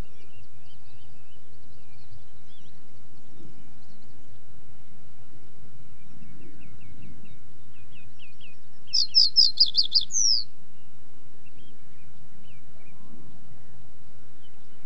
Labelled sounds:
Common Reed Bunting (Emberiza schoeniclus)
- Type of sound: song